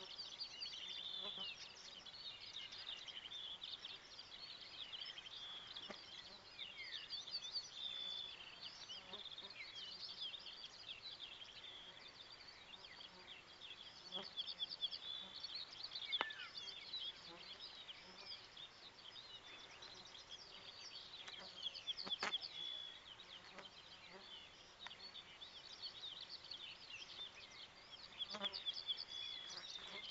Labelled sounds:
Ortolan Bunting (Emberiza hortulana)
- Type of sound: song